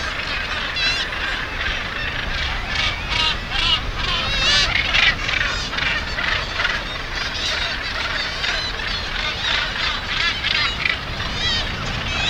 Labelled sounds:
Northern Gannet (Morus bassanus)